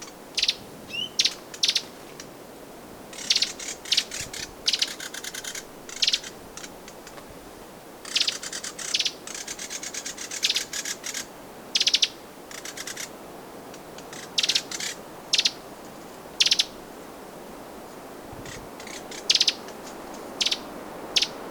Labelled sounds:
Evergreen Forest Warbler (Bradypterus lopezi)
- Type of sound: call